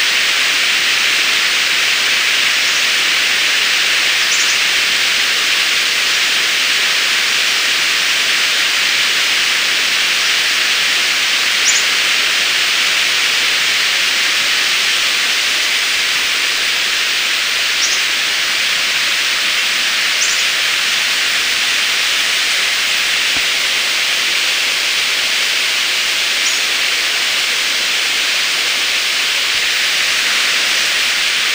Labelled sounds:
Sao Paulo Tyrannulet (Phylloscartes paulista)
- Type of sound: call